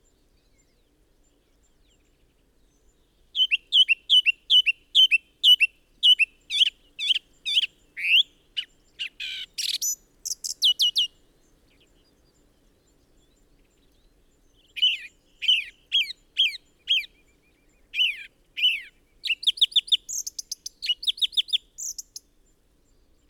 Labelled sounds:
Song Thrush (Turdus philomelos)
- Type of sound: song